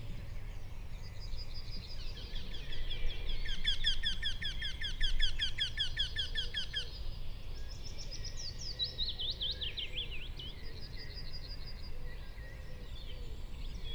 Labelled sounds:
Eurasian Wryneck (Jynx torquilla)
- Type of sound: song
- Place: VIELSALM Route de Saint-Vith (near Vielsalm), Luxembourg, Région Wallonne, Belgium
- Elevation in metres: 360
- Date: 2023-05-09 08:30